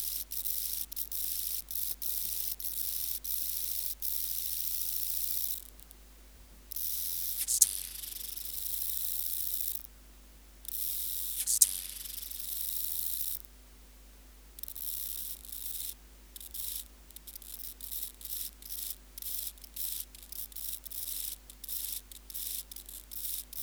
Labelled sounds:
Chorthippus karelini
- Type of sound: courtship song